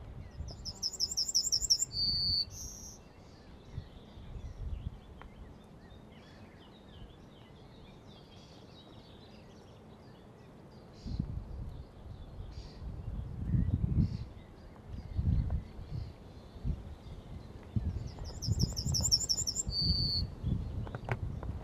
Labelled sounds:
Yellowhammer (Emberiza citrinella)
- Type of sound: song
- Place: Ustya, Mykolaivs'kyi district, L'vivs'ka oblast, Ukraine
- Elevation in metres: 260
- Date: 2021-06-06 11:30